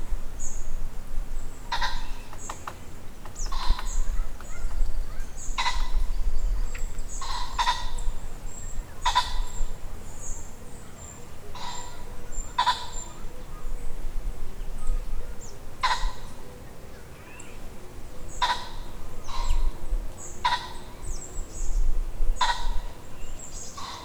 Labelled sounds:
Common Pheasant (Phasianus colchicus)
- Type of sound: call
- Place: Bratislava, Bratislava IV, Bratislava Region, Slovakia
- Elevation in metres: 140
- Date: 2023-07-21 09:30